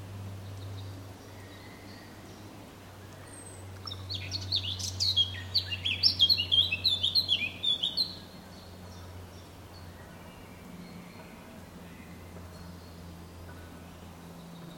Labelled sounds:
Eurasian Blackcap (Sylvia atricapilla)